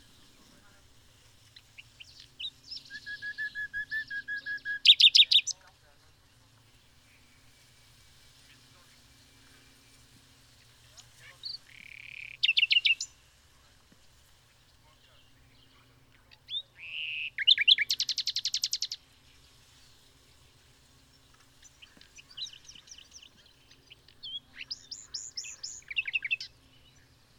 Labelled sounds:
Common Nightingale (Luscinia megarhynchos)
- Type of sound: song